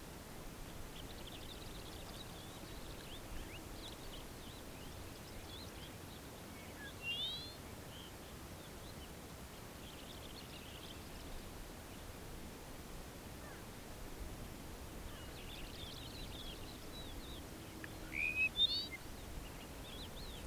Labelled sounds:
Dupont's Lark (Chersophilus duponti)
- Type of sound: song